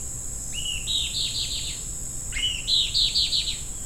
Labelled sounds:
Euler's Flycatcher (Lathrotriccus euleri)
- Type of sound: song
- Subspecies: lawrencei
- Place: Aguazul, Casanare, Colombia
- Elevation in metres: 190
- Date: 2015-09-17 8:15